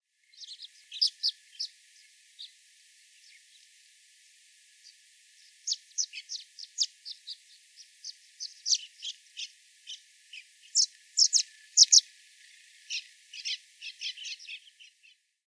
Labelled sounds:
Scaly-feathered Weaver (Sporopipes squamifrons)
- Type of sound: call
- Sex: female, male
- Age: adult
- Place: City of Matlosana, Southern DC, North West, South Africa
- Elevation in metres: 1400
- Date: 2020-09-12 06:00
- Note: Flock calling from small bush then flying off